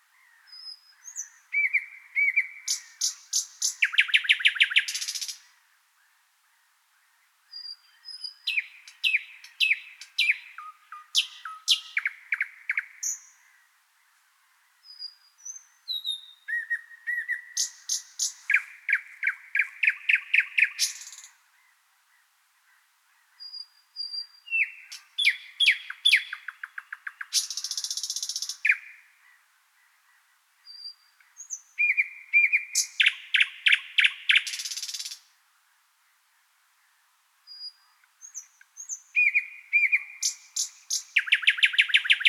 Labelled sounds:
Thrush Nightingale (Luscinia luscinia)
- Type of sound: song